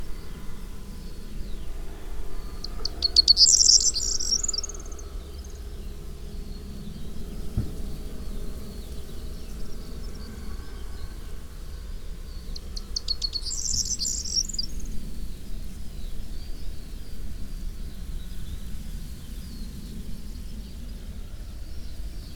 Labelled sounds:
Corn Bunting (Emberiza calandra)
- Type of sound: song
- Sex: male
- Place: Ryedale District (near Helperthorpe), North Yorkshire, England, United Kingdom
- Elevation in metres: 80
- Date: 2012-06-30
- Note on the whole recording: Corn bunting song ... not filtered ... parabolic ... windy ... background noise